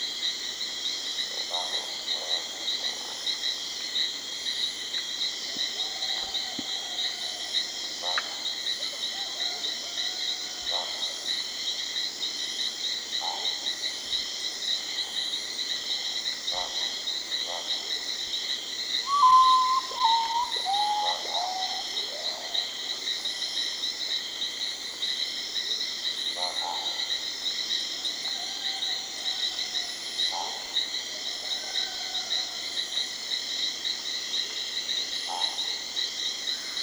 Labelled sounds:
Common Potoo (Nyctibius griseus)
- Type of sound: song